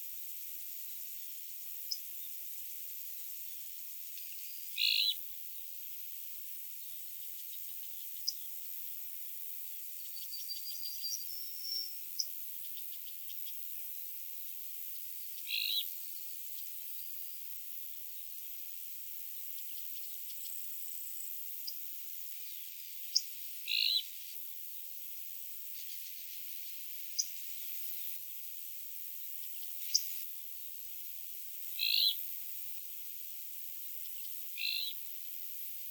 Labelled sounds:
Corn Bunting (Emberiza calandra)
- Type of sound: call
- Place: Gmina Białowieża (near Białowieża), hajnowski, podlaskie, Poland
- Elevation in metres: 170
- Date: 2016-07-20 11:00